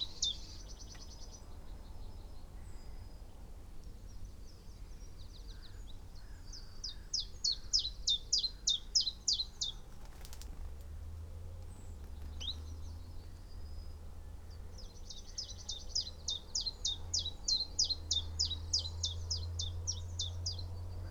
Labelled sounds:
Common Chiffchaff (Phylloscopus collybita)